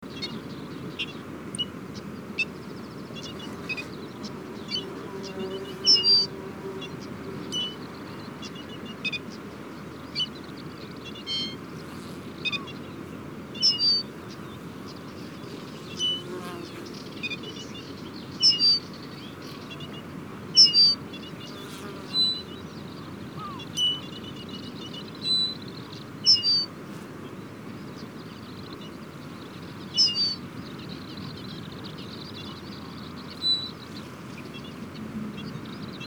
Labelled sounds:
Corsican Finch (Carduelis corsicana)
- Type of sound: call
- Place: Ersa, Haute-Corse, Corsica, France
- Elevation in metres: 0
- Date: 2001-03-28 10:00